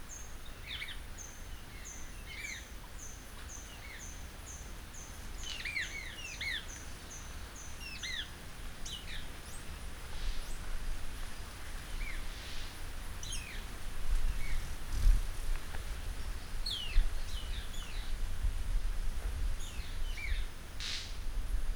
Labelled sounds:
Golden-collared Manakin (Manacus vitellinus)